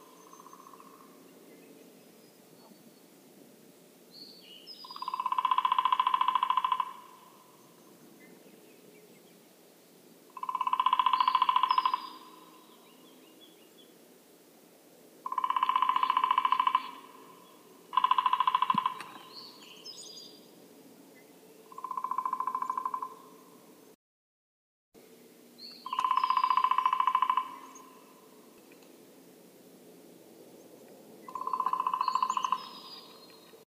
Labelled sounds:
Downy Woodpecker (Dryobates pubescens)
- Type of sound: drumming